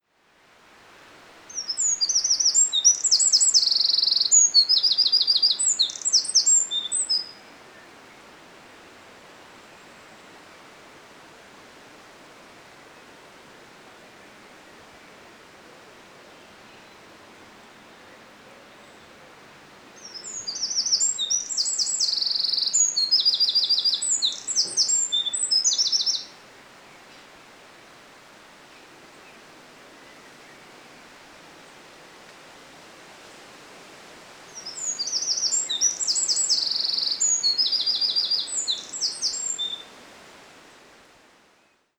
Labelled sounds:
Eurasian Wren (Troglodytes troglodytes)
- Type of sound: song
- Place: Rochefort-Samson, Drôme, Rhône-Alpes, France
- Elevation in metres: 380
- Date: 2015-06-18 20:30